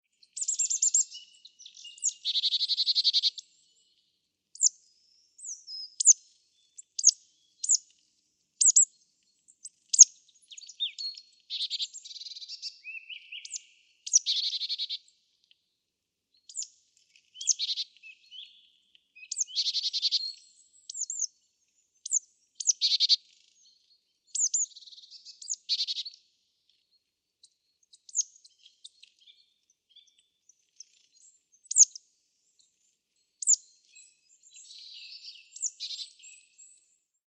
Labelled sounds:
Marsh Tit (Poecile palustris)
- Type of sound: call
- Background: (Achtergrond: Zanglijster)
- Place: Waharday, Luxembourg, Belgium
- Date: 2007-03-16 15:10